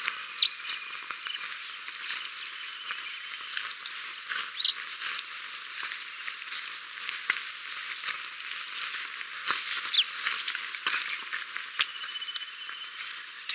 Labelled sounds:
Plain-backed Pipit (Anthus leucophrys)